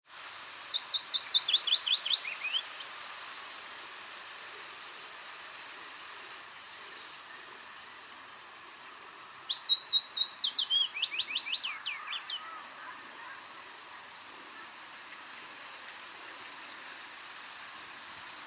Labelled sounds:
Willow Warbler (Phylloscopus trochilus)
- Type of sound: song
- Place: Handschuhsheimer Feld, (near Heidelberg), Baden-Württemberg, Germany
- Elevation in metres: 110
- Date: 2019-05-25 10:07